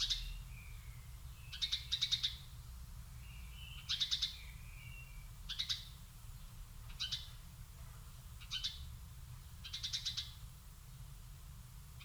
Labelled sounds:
House Sparrow (Passer domesticus)
- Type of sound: call